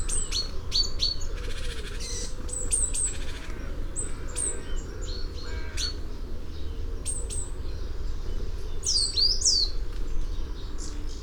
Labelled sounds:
Coal Tit (Periparus ater)
- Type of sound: call